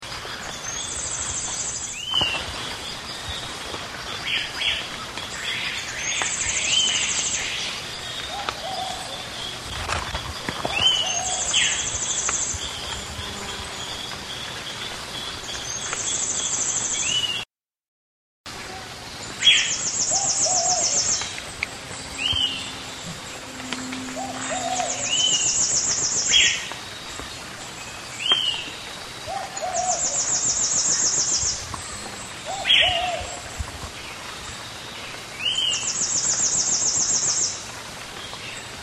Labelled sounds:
Grey-mantled Wren (Odontorchilus branickii)
- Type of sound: song
- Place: Tokoaque, Madidi NP, La Paz, Bolivia
- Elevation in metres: 1800
- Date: 2001-11-03 9:37
- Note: Certainty: 90%. Not seen. It is also not certain that the songs on the two stretches came from the same bird (they were recorded two minutes apart). At 2300 m